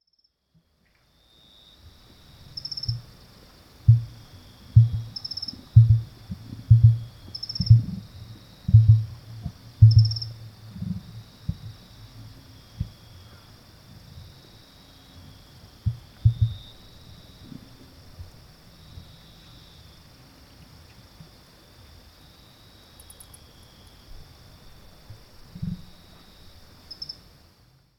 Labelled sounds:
Emu (Dromaius novaehollandiae)
- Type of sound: call
- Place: Bowra Station, near Cunnamulla, Queensland, Australia
- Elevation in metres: 200
- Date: 2015-10-15 05:00
- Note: Drumming